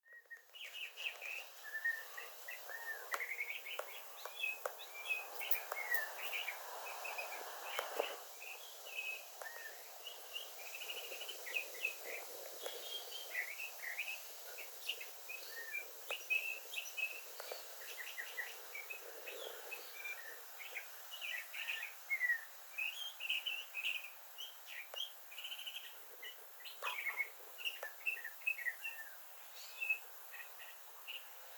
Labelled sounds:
Curve-billed Thrasher (Toxostoma curvirostre)
- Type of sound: song
- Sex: male
- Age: adult
- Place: Rio Rancho, Sandoval County, New Mexico, United States
- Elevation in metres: 1600
- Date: 2020-04-25 18:00
- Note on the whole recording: Recorded with Samsung Galaxy S8+ cell phone, introduced into Audacity: 500Hz high-pass filter and amplication. Resident yard bird with mate in proximity, calling from pinyon pine. Habitat sandy hill with sand sage, fourwing saltbush, spectaclepod, native grasses, etc., but with some introduced trees and shrubs. Individual often sings extended songs (1 minute plus in length) as nighttime approaches (7:45pm yesterday, just at sunset). Typically follows this up as it gets darker with "twiddly-urp, twiddly-urp urp" calls, then followed finally by standard whoit-whoit. You can hear good approximations of both Say's Phoebe (another resident yard bird) and Western Kingbird in this sample. Got to put this in: this bird likely to be son or grandson of the famous "Curvy-bill", a one-legged gent who managed to father broods for four to five years after losing one of his legs. Pretty tough cookie for a bird who makes his living on the ground a lot. RIP, Curvy Bill!